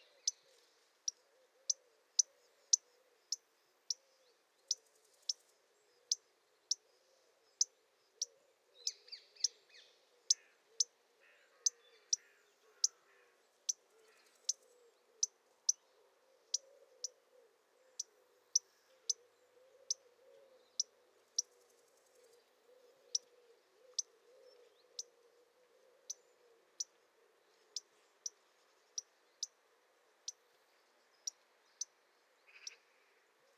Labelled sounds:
Common Grasshopper Warbler (Locustella naevia)